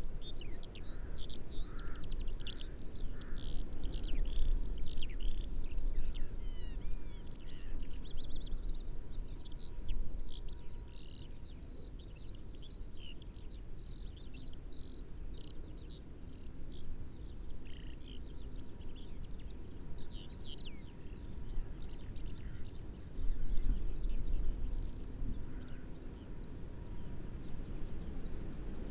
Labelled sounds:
Eurasian Skylark (Alauda arvensis)
- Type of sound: song